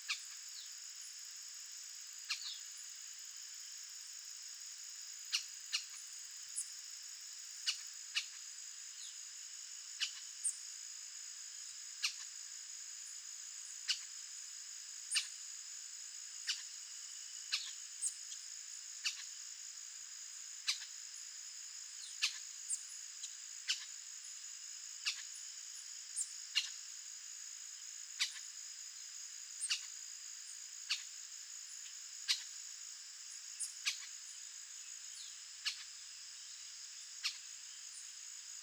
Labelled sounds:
Velasquez's Woodpecker (Melanerpes santacruzi)
- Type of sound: call